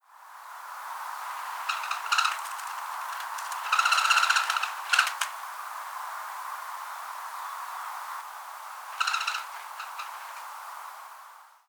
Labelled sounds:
Black-winged Ground Dove (Metriopelia melanoptera)
- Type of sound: flight call, mechanical sound - wings beating
- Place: Luján de Cuyo, Mendoza, Argentina
- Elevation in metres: 3200
- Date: 2019-12-27 20:30
- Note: This species make a sound when they start to fly. These sounds are like mechanical sounds. I recognized as a Wing Beats Sounds